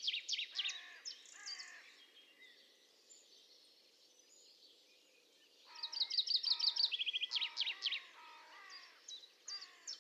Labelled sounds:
Common Chaffinch (Fringilla coelebs)
- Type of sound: song